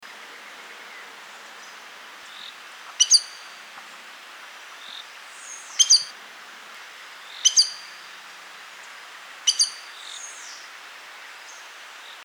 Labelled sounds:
Fiery-billed Aracari (Pteroglossus frantzii)
- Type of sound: call
- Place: Carara NP Loop trail, Costa Rica
- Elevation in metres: 90
- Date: 2016-11-21 06:17